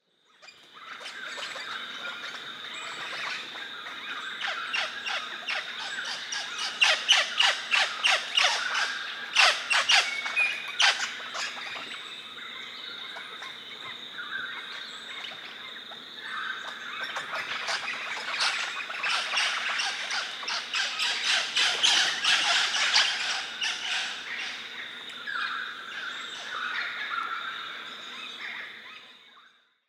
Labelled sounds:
Crimson Rosella (Platycercus elegans)
- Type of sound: call, song
- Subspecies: elegans
- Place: Coorongooba campground, Wollemi NP, New South Wales, Australia
- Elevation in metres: 280
- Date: 2019-03-04 09:00